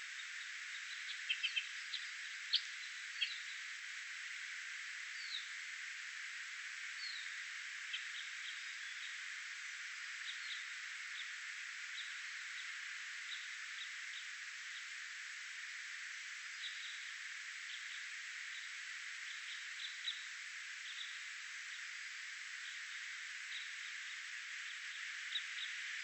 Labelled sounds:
Red Crossbill (Loxia curvirostra)
- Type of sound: call